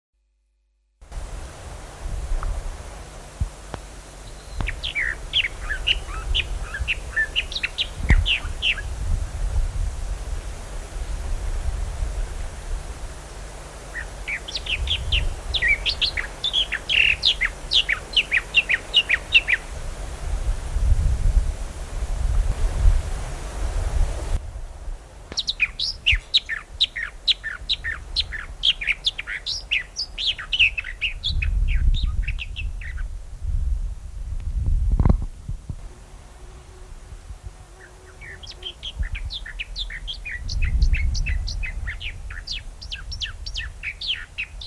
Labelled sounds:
Bahama Mockingbird (Mimus gundlachii)
- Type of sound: song
- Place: Portland Cottage, Clarendon Parish, Jamaica
- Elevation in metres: 0
- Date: 2013-05-06 13:22